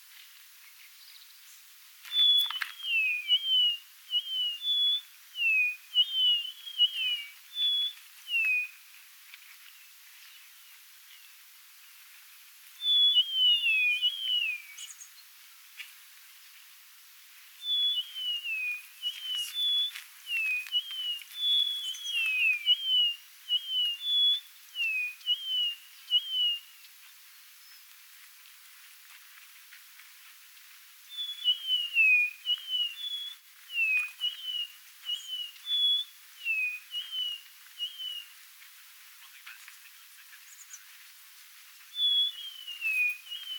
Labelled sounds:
Rosy-patched Bushshrike (Telophorus cruentus)
- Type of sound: song
- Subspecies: hilgerti
- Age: adult
- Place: Afar Zone 3, Oromia, Ethiopia
- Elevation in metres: 950
- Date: 2019-10-27 08:00
- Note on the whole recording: Duet song from two individuals